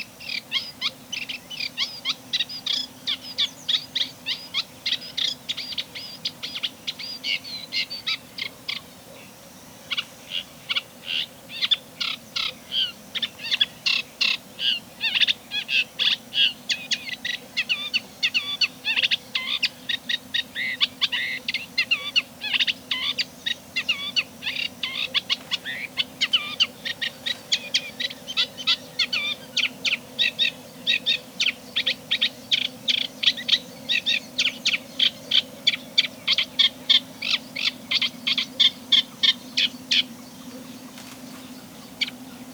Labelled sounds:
Eurasian Reed Warbler (Acrocephalus scirpaceus)
- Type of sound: song